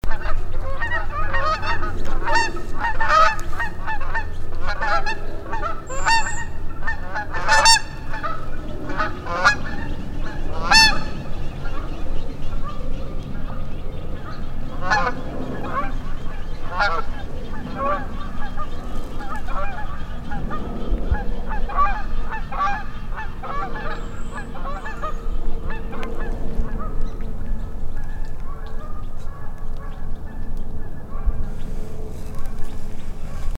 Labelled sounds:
Canada Goose (Branta canadensis)
- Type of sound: call
- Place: Hovey Rd, Central Saanich, Vancouver Island, BC, Canada
- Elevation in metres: 30
- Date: 2013-01-26 12:42